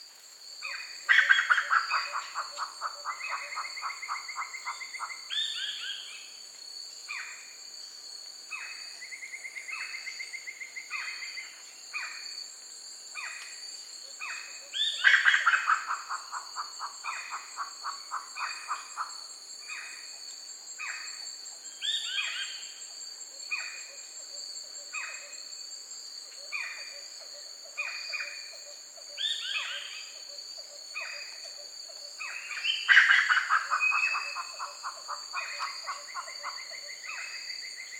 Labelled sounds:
Malayan Peacock-Pheasant (Polyplectron malacense)
- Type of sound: call
- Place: Taman Negara NP (near Kuala Tahan), Pahang, Malaysia Pennisular, Malaysia
- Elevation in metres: 90
- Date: 2020-02-15 18:15